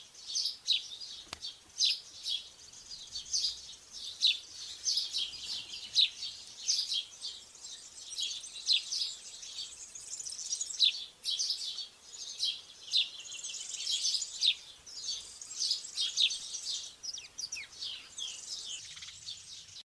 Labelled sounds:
House Sparrow (Passer domesticus)